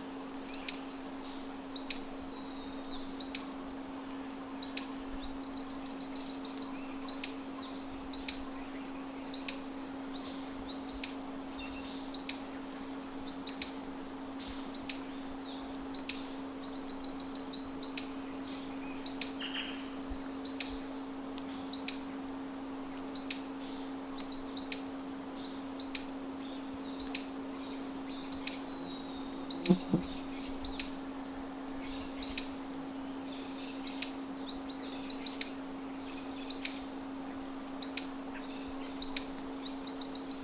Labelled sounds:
Rough-legged Tyrannulet (Phyllomyias burmeisteri)
- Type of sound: call